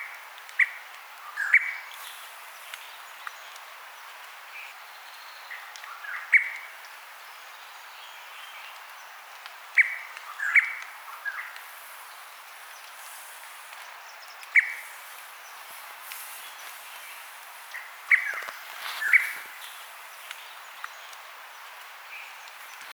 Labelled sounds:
Rusty-cheeked Scimitar Babbler (Erythrogenys erythrogenys)
- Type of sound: call